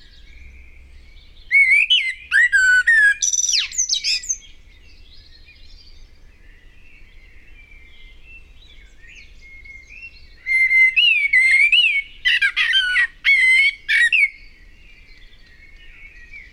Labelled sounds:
Common Blackbird (Turdus merula)
- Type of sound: song